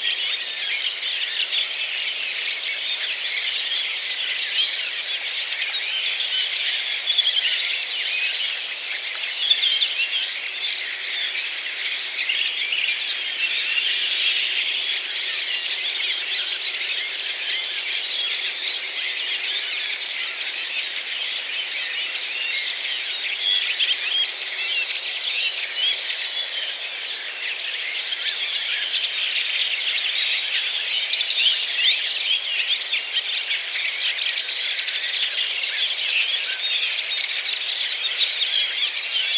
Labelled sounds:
Redwing (Turdus iliacus)